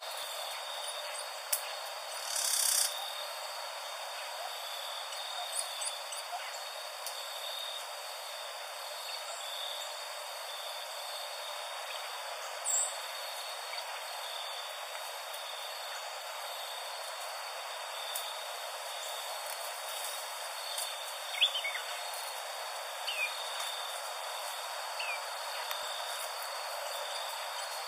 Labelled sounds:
Carolina Wren (Thryothorus ludovicianus)
- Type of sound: alarm call, call
- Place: Dover, Kent County, Delaware, United States
- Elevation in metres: 10
- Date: 2016-10-29 18:00
- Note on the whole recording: Two birds giving strange squeaky calls that I've never heard before. Also what sounds like a pure-toned version of their alarm call